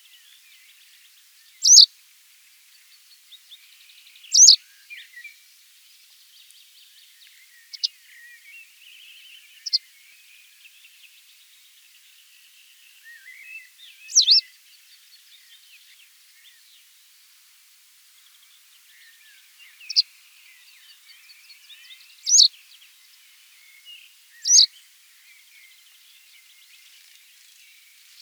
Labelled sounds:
White Wagtail (Motacilla alba)
- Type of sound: alarm call, call, various calls
- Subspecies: alba
- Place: Zommange, Moselle, Grand Est, France
- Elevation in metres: 220
- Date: 2017-06-04 18:00